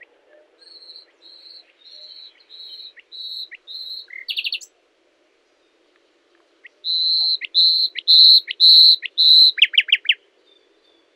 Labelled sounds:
Common Nightingale (Luscinia megarhynchos)
- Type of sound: song